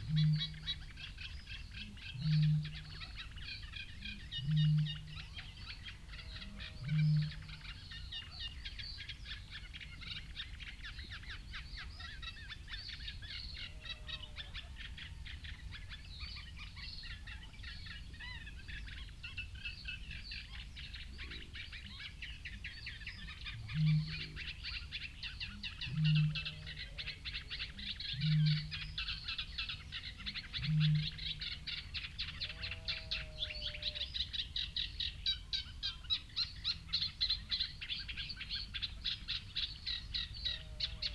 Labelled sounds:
Eurasian Bittern (Botaurus stellaris)
- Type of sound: song